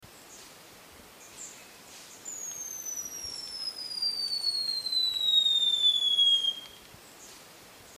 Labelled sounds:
Sharpbill (Oxyruncus cristatus)
- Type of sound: song
- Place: Araponga, Minas Gerais, Brazil
- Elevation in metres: 950
- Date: 2013-09-21 08:30